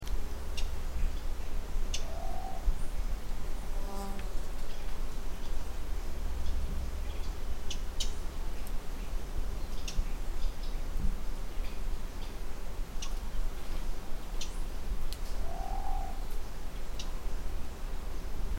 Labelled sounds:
Wilson's Warbler (Cardellina pusilla)
- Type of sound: call
- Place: Volcan Baru Summit Road, Panama
- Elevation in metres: 2300
- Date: 2010-12-17 08:20